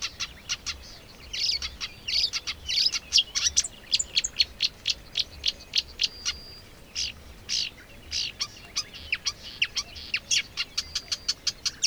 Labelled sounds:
Marsh Warbler (Acrocephalus palustris)
- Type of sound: song